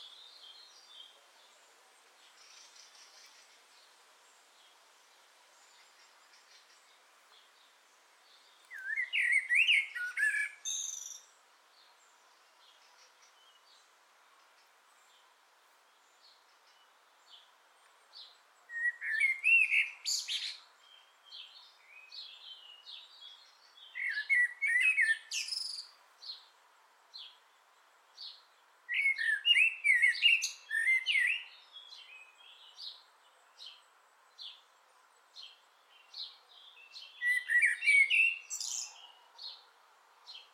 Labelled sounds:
Common Blackbird (Turdus merula)
- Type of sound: song